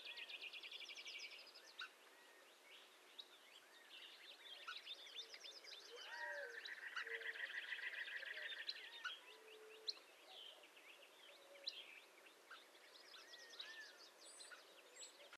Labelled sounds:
Canyon Towhee (Melozone fusca)